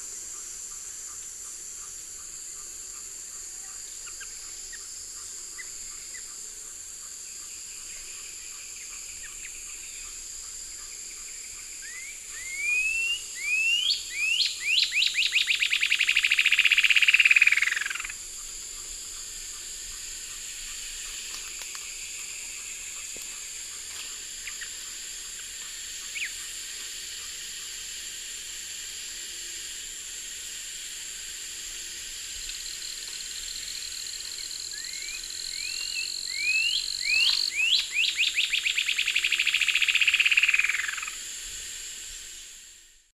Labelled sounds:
Cinereous Antshrike (Thamnomanes caesius)
- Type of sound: song